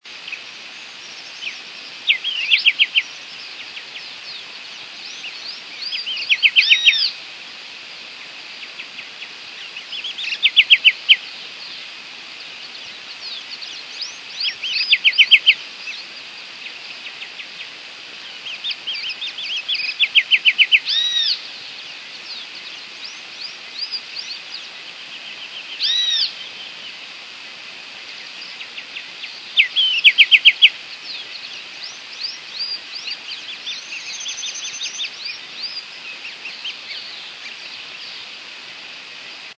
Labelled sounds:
White-winged Becard (Pachyramphus polychopterus)
- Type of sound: call, song
- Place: Porteiras, Altinho, Pernambuco, Brazil
- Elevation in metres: 360
- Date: 2006-04-15 06:40